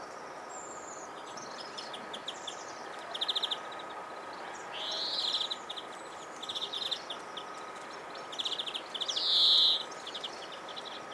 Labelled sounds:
European Greenfinch (Chloris chloris)
- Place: Beijumerbos, Groningen, Groningen, Netherlands
- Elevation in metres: 0
- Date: 2021-04-08 13:00
- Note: No modification of sound, small forest near town, 8 degrees celcius